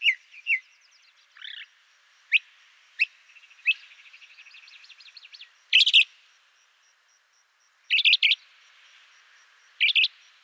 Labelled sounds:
Northern Mockingbird (Mimus polyglottos)
- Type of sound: song